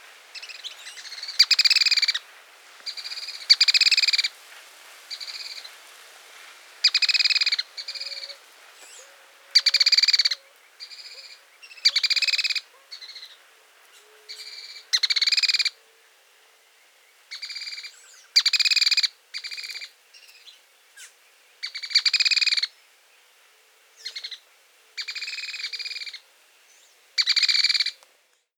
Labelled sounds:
Mouse-colored Tyrannulet (Phaeomyias murina)
- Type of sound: alarm call
- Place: Mana Dulce, Cundinamarca, Colombia
- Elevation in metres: 380
- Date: 2020-04-28 17:00
- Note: agitated calls of a adult couple, feeding a juvenile bird, same ind. as XC552721